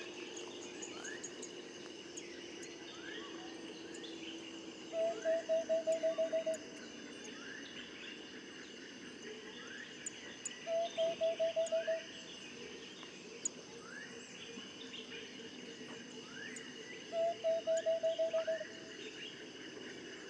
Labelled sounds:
Yellow-spotted Barbet (Buccanodon duchaillui)
- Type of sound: song